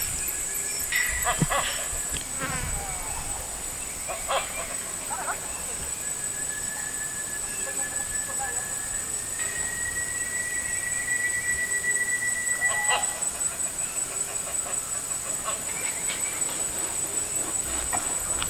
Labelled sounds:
Blyth's Hornbill (Rhyticeros plicatus)
- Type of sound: call